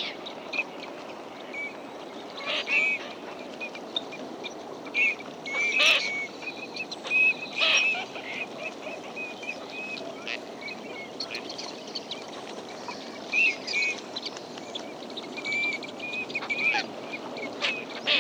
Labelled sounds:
Eurasian Teal (Anas crecca)
- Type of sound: call